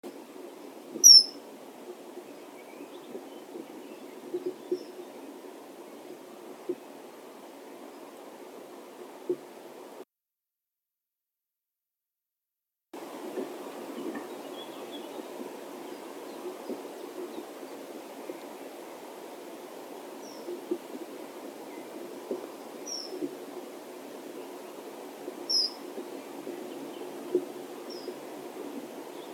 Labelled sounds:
Common Kingfisher (Alcedo atthis)
- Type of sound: call
- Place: Augsburg, Hugenotten Weg -7brusta.nihol, Germany
- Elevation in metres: 500
- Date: 2017-05-23 16:00
- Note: "in flight" -- in mixed forest -- sound was trapped :habi-{WIS.bach} ...the bird was flighing along a little brook